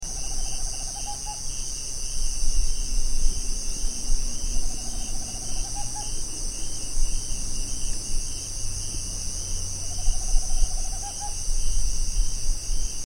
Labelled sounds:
Tropical Screech Owl (Megascops choliba)
- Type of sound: song
- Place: Rio Carreiro, Dois Lajeados, Rio Grande do Sul, Brazil
- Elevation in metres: 150
- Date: 2008-12-06